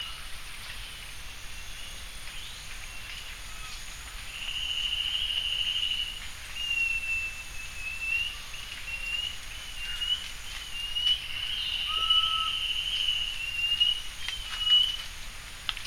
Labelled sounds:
Cinereous Mourner (Laniocera hypopyrra)
- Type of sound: song
- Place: Rio Cristalino Jungle Lodge, Mato Grosso, Brazil
- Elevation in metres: 200
- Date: 2005-07-21 12:00
- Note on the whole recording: ID certainty 100%. (Archiv. tape 372 side B track 21 seq. A)